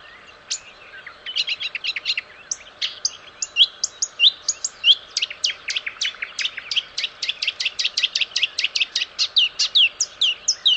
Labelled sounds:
Marsh Warbler (Acrocephalus palustris)
- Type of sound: song